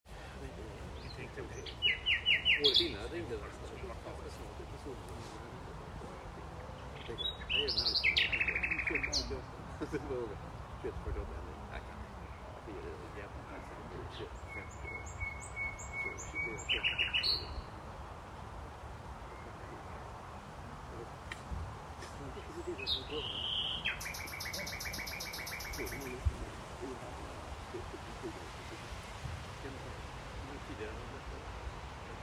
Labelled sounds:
Common Nightingale (Luscinia megarhynchos)
- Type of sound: song
- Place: Malmö, Malmö Municipality, Skåne län, Sweden
- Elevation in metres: 30
- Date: 2022-05-23 21:25